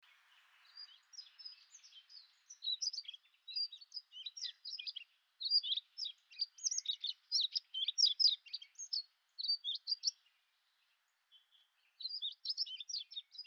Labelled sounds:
Yellow-throated Bunting (Emberiza elegans)
- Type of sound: song
- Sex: male
- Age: adult
- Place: Yexie, Songjiang, Shanghai, China
- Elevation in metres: 0
- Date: 2023-02-26 08:57